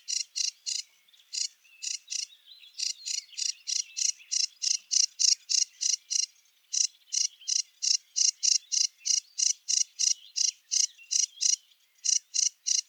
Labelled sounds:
Sedge Warbler (Acrocephalus schoenobaenus)
- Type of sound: song